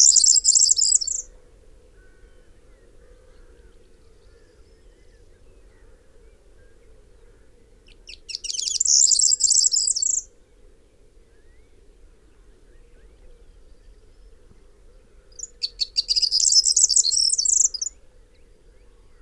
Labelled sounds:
Corn Bunting (Emberiza calandra)